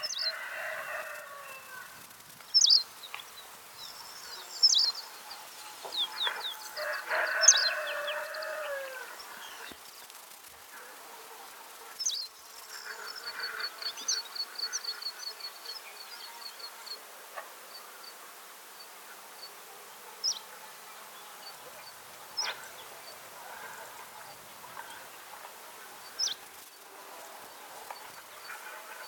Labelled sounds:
Berthelot's Pipit (Anthus berthelotii)